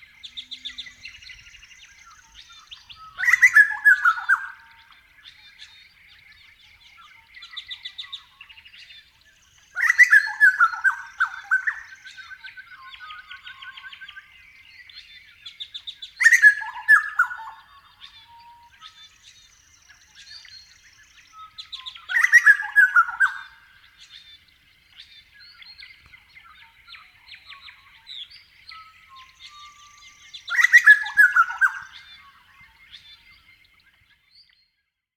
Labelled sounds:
Grey Butcherbird (Cracticus torquatus)
- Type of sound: song